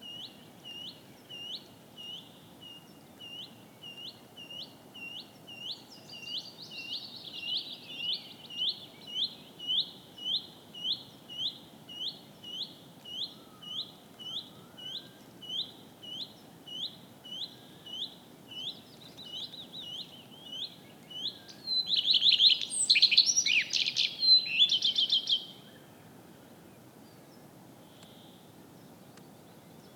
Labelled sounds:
Common Redstart (Phoenicurus phoenicurus)
- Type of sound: song